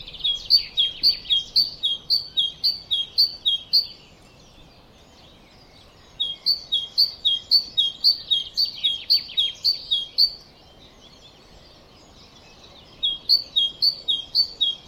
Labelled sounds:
Great Tit (Parus major)
- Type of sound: song
- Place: Vouillé, Vienne, Nouvelle-Aquitaine, France
- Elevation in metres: 140
- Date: 2018-05-12 07:30
- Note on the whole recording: Mixed forest / deciduous parcel